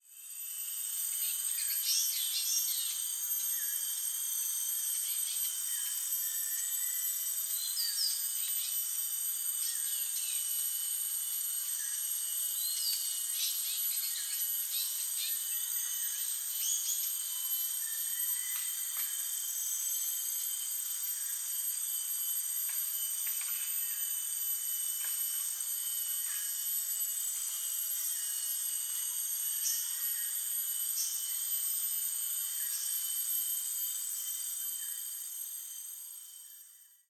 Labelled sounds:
White-bellied Erpornis (Erpornis zantholeuca)
- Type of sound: call
- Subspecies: interposita
- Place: Panti Bird Sanctuary, Johor, Malaysia
- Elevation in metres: 10
- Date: 2022-05-15 11:00